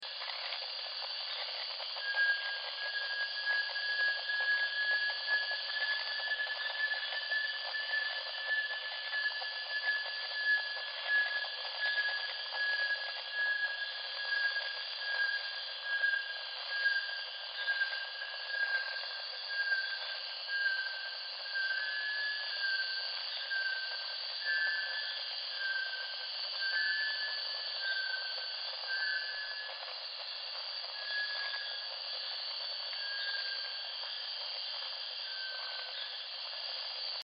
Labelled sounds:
Barred Tinamou (Crypturellus casiquiare)
- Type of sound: song
- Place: San Carlos del Rio Negro, Amazonas, Venezuela
- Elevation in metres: 119
- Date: 1985-04-15
- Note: Recorded while taping Nothocrax urumutum well after dark. Strongly filtered because original recording is saturated with insect noise